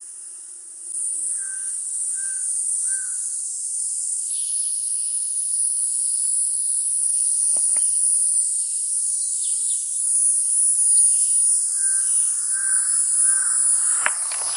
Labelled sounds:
Black-throated Trogon (Trogon rufus)
- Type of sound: song
- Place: Braulio Carrillo National Park, San Jose, Costa Rica
- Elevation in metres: 600
- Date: 2013-04-11 09:00